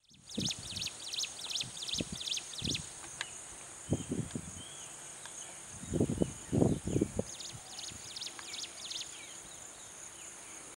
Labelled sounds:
Jungle Prinia (Prinia sylvatica)
- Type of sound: call
- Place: Durgapur, Bardhaman, West Bengal, India
- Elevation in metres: 90
- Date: 2016-06-29 07:50